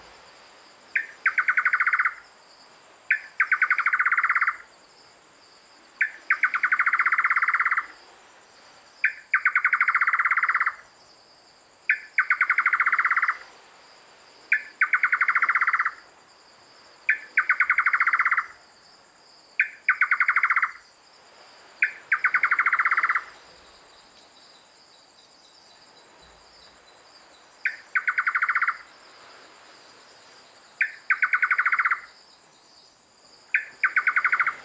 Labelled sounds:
Madagascar Nightjar (Caprimulgus madagascariensis)
- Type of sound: song
- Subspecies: madagascariensis
- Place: Katsepy, Andafiroï, Madagascar
- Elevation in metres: 20
- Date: 2024-03-09 19:00